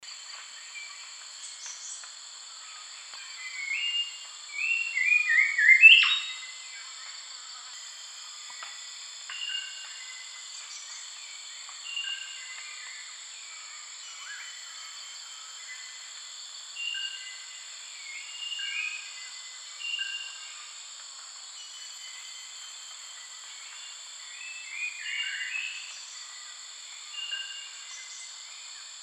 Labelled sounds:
Mangrove Whistler (Pachycephala cinerea)
- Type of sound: song
- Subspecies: cinerea
- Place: Teupah Selatan, Kabupaten Simeulue, Aceh, Indonesia
- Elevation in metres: 60
- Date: 2019-08-31 09:16